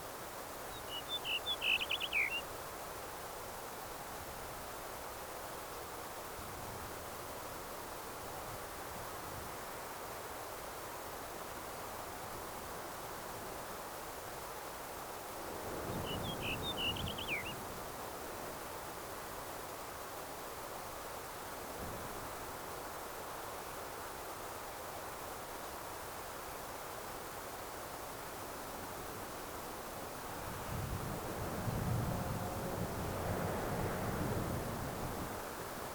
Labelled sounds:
Common Rock Thrush (Monticola saxatilis)
- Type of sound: song